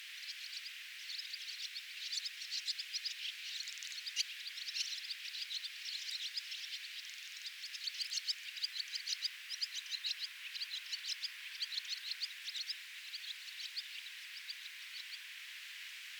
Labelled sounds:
Barn Swallow (Hirundo rustica)
- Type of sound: song
- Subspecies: tytleri
- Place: Baikal Ringing Station, Tankhoy, Irkutsk, Russian Federation
- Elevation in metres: 440
- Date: 2018-06-06 07:37